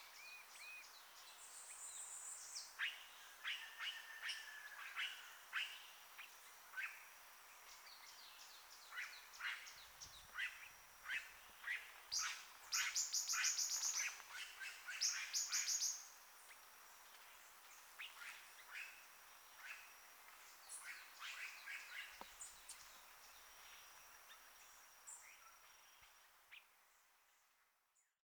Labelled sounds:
White-shouldered Fire-eye (Pyriglena leucoptera)
- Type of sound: song